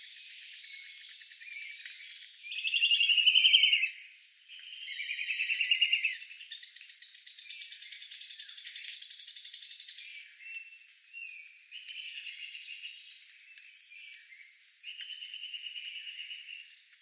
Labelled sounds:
Spotted Woodcreeper (Xiphorhynchus erythropygius)
- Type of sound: song
- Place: Mindo, Pichincha, Ecuador
- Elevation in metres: 1200
- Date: 2015-04-11 06:30